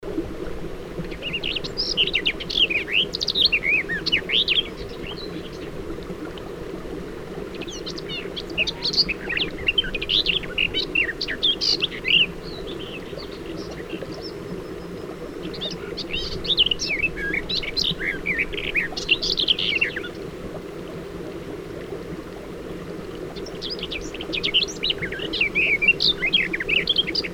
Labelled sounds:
Garden Warbler (Sylvia borin)
- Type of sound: song
- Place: Przystanek autobusowy (near Wołosate), Bieszczady County, Podkarpackie Voivodeship, Poland
- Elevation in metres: 750
- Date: 2013-05-31 12:14
- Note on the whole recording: Voice similar to Germany and Scandinavia